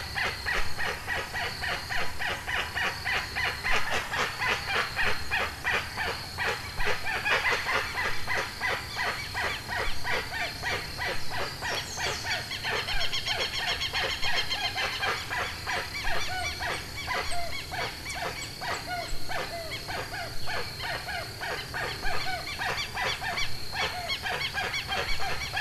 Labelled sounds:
Dusky-legged Guan (Penelope obscura)
- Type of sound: song